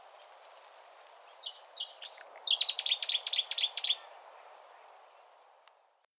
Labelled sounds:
Cetti's Warbler (Cettia cetti)
- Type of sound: song
- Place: Le Teich, Gironde, Nouvelle-Aquitaine, France
- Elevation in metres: 0
- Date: 2021-10-12 11:00